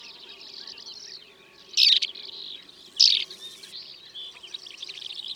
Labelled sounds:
Mediterranean Short-toed Lark (Alaudala rufescens)
- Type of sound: call
- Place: Campo de Belchite (near Codo), Zaragoza, Aragon, Spain
- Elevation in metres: 260
- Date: 2022-05-18 06:00